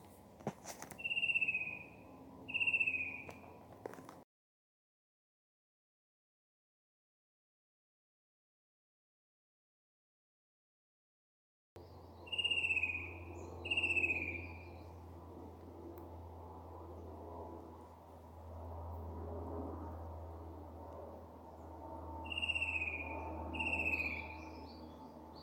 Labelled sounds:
Fan-tailed Cuckoo (Cacomantis flabelliformis)
- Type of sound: call
- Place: John Forrest National Park, Hovea, Shire of Mundaring, Western Australia, Australia
- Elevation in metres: 150
- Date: 2022-07-17 11:30
- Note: One section of the recording between the first and second calls has been silenced due to significant interference—length between calls not shortened however. Made with my mobile phone rather than the recorder